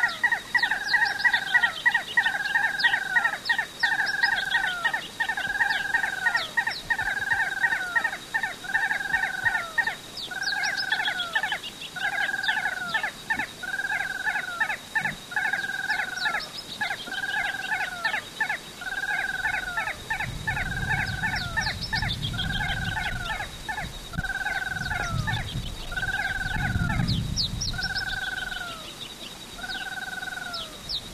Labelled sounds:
Ash-throated Crake (Mustelirallus albicollis)